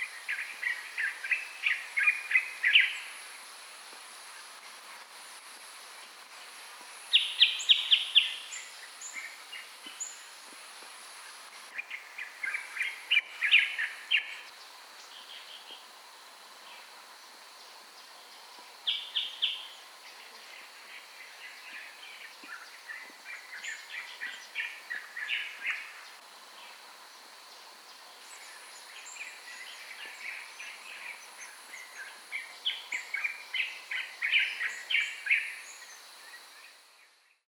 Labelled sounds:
Yellow-whiskered Greenbul (Eurillas latirostris)